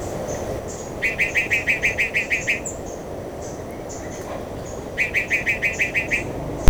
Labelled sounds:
Mangrove Vireo (Vireo pallens)
- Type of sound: song
- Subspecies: semiflavus
- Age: adult
- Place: Localidad Sendero Manglar al Este de Sisal, Mexico
- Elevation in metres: 0
- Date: 2024-01-21 09:00